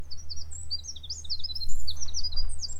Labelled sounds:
Eurasian Wren (Troglodytes troglodytes)
- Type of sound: song
- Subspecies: troglodytes
- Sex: male
- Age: adult
- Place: Behind the hospital Flat Holm, United Kingdom
- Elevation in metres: 30
- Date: 2017-08-26 07:30